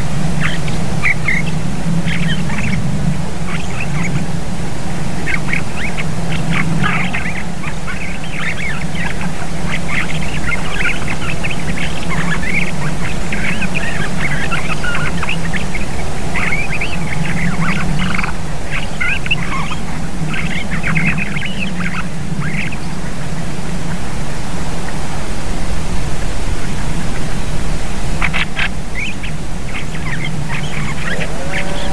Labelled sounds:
Fieldfare (Turdus pilaris)
- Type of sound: song